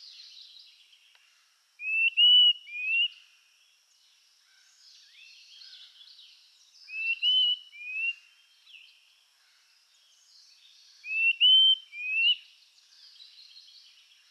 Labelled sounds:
Greater Pewee (Contopus pertinax)